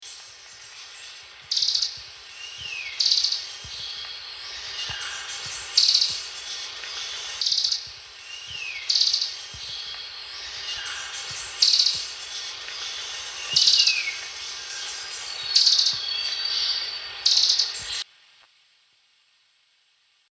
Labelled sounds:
Sapphire Flycatcher (Ficedula sapphira)
- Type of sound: song
- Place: East Assam, India